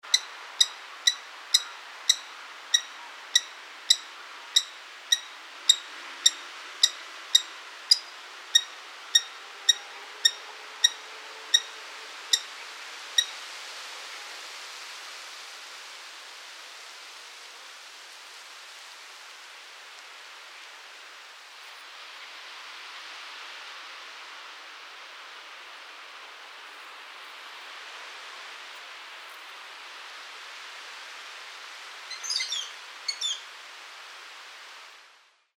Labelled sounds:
Eurasian Hobby (Falco subbuteo)
- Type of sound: call
- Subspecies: subbuteo
- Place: Korgalzhyn, Akmola, Kazakhstan
- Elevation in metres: 320
- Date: 2013-05-12 19:00
- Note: Advertising calls (missed first few notes) and calls while handing over prey